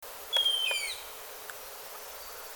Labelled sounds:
Yellow-browed Woodpecker (Piculus aurulentus)
- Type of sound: call
- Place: Mafra, Santa Catarina, Brazil
- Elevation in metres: 800
- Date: 2016-03-11 07:30
- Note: FCF1617 - Fonoteca Casa da Floresta